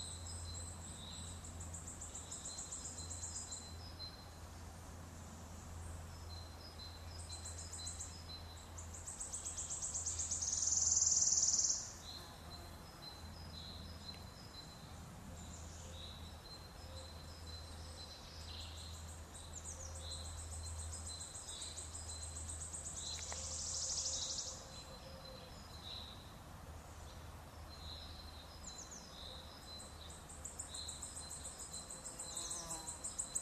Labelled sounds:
Wood Warbler (Phylloscopus sibilatrix)